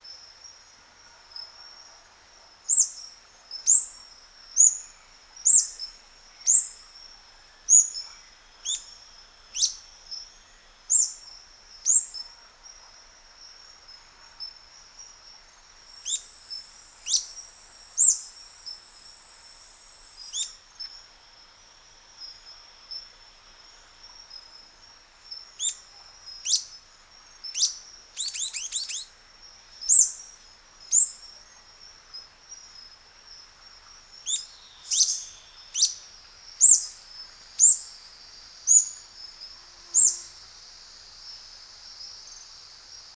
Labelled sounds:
Saw-billed Hermit (Ramphodon naevius)
- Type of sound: song
- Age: adult
- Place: São Francisco do Sul, Santa Catarina, Brazil
- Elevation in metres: 20
- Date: 2020-01-13 18:04